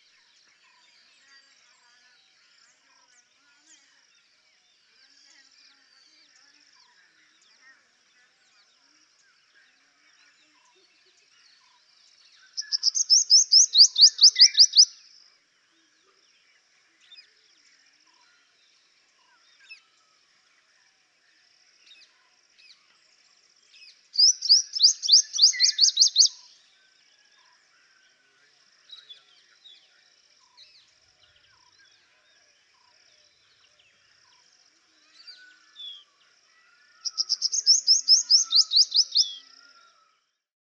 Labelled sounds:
Purple Sunbird (Cinnyris asiaticus)
- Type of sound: song